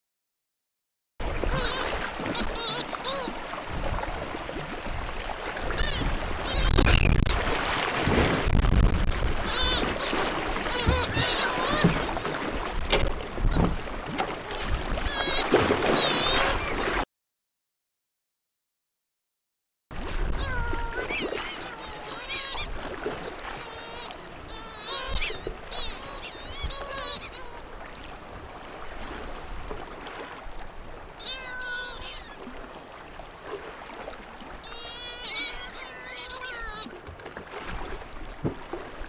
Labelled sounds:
Cape Verde Shearwater (Calonectris edwardsii)
- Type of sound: call